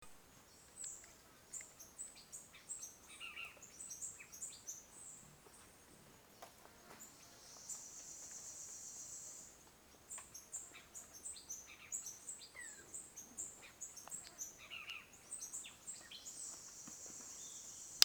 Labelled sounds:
Jamaican Euphonia (Euphonia jamaica)
- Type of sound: song
- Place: Ecclesdown Road, Portland Parish, Jamaica
- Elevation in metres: 150
- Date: 2015-01-15 09:00
- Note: Secondary forest near road